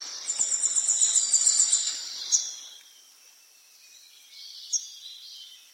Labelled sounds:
Black-breasted Myzomela (Myzomela vulnerata)
- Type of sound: call
- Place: Melihara, near Los Palos, East Timor
- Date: 2005-05-14